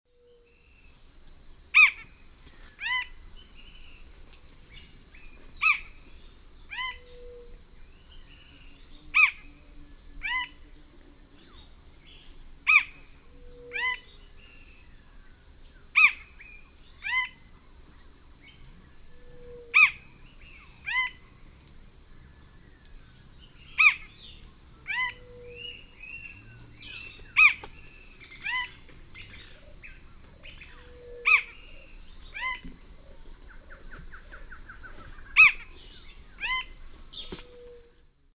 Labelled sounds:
Plain-crowned Spinetail (Synallaxis gujanensis)
- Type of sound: song
- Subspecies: huallagae
- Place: Orellana: river island at Añangu, Ecuador
- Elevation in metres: 220